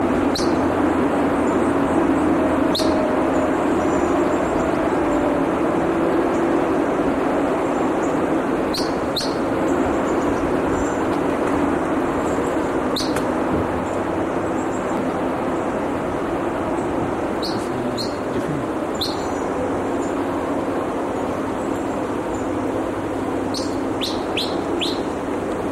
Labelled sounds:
Slaty Robin (Peneothello cyanus)
- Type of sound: song
- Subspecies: atricapilla
- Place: Tembagapura, Freeport, Papua, Indonesia
- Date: 2002-04-17 08:15